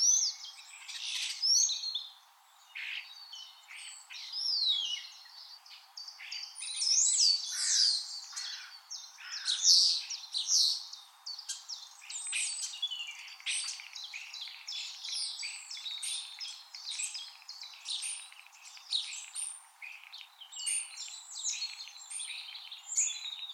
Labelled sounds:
Common Starling (Sturnus vulgaris)